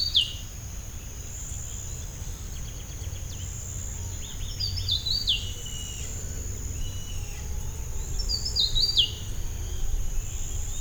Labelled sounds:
Isthmian Wren (Cantorchilus elutus)
- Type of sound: song